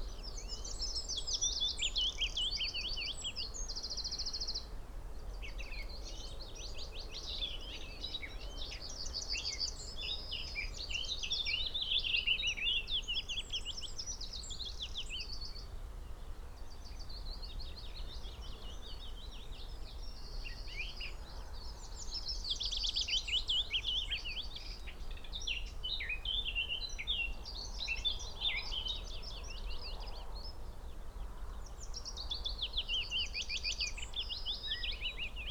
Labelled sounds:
Eurasian Blackcap (Sylvia atricapilla)
- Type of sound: song